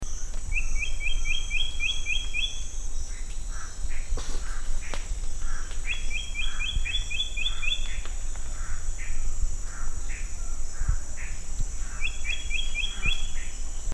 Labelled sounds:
Piratic Flycatcher (Legatus leucophaius)
- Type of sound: song
- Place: Fazenda Marandu, Juína, Mato Grosso, Brazil
- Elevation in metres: 320
- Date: 2012-01-17 10:35